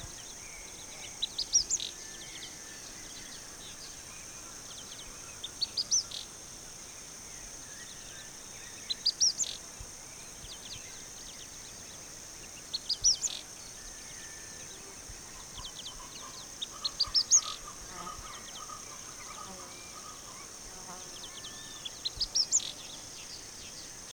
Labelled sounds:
Bearded Tachuri (Polystictus pectoralis)
- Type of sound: song